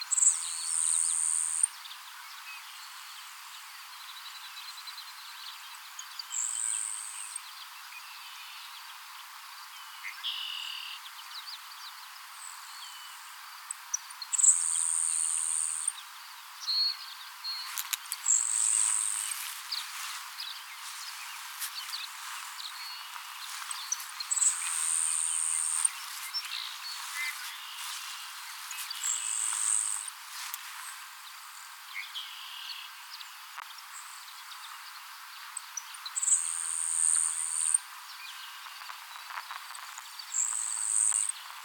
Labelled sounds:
Grasshopper Sparrow (Ammodramus savannarum)
- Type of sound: song
- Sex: male
- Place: Franklin Township, Somerset, New Jersey, United States
- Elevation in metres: 30
- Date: 2021-06-11 08:00
- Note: Grassland